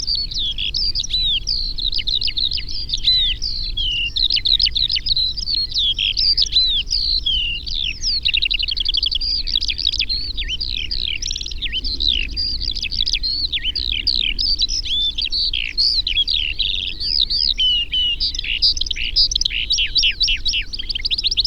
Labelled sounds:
Eurasian Skylark (Alauda arvensis)
- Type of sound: song